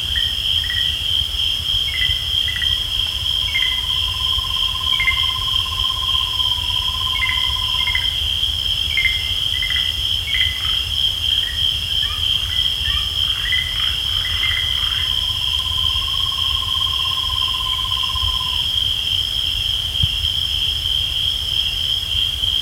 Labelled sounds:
Buff-fronted Owl (Aegolius harrisii)
- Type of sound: song